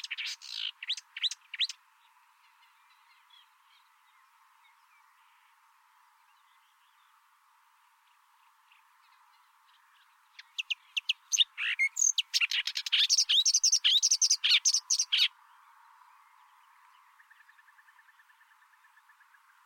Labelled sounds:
Marsh Warbler (Acrocephalus palustris)
- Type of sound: song